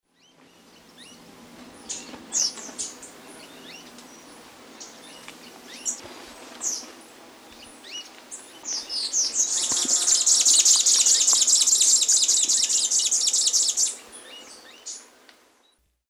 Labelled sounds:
Silver-backed Tanager (Stilpnia viridicollis)
- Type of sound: call, song
- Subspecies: fulvigula
- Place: Loja: Bosque de Hanne, 2 km WSW Utuana, Ecuador
- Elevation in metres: 2500
- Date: 1997-12-17